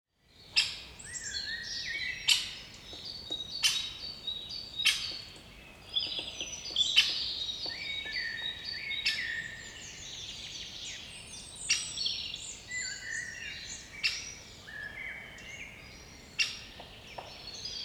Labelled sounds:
Great Spotted Woodpecker (Dendrocopos major)
- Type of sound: call
- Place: Kvasovo, Berehivs'kyi district, Zakarpattia Oblast, Ukraine
- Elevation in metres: 130
- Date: 2023-04-27 11:40